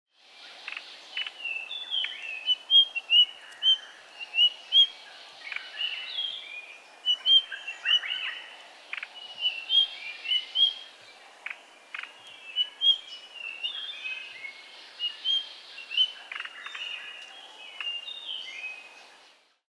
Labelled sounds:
White-starred Robin (Pogonocichla stellata)
- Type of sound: song
- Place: Chowo forest, Nyika NP, Zambia
- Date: 2017-12-09 08:15